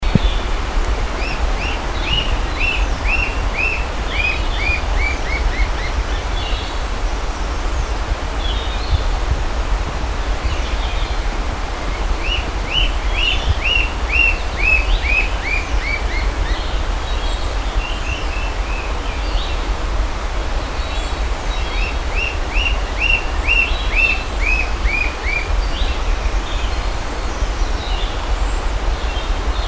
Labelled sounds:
Brown-billed Scythebill (Campylorhamphus pusillus)
- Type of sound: song
- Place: Morona-Santiago: 4.4 km E Chiguinda, Ecuador
- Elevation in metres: 1800
- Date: 2022-02-23 06:22